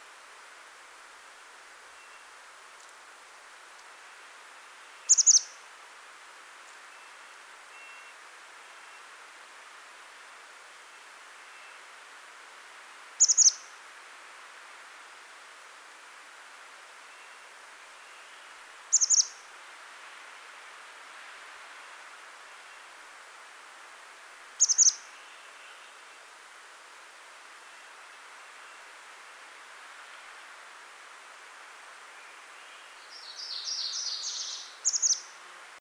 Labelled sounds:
Chestnut-backed Chickadee (Poecile rufescens)
- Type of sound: song